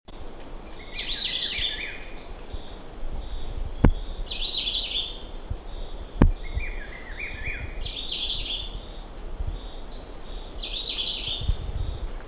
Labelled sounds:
Rufous-naped Greenlet (Pachysylvia semibrunnea)
- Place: SFF Otún Quimbaya, vereda La Suiza, Colombia
- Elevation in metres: 1950
- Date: 2001-07-04